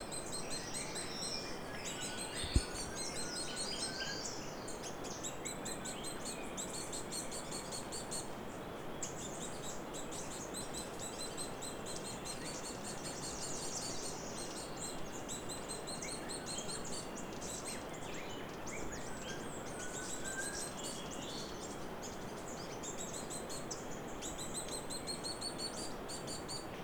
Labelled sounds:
Barred Becard (Pachyramphus versicolor)
- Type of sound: call
- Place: Ibague, Tolima, Colombia
- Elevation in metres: 2400
- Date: 2023-03-17 07:00